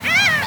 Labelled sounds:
Mediterranean Gull (Ichthyaetus melanocephalus)
- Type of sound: call
- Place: Neeracherried ZH, Switzerland
- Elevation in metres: 400
- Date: 2020-04-26 09:00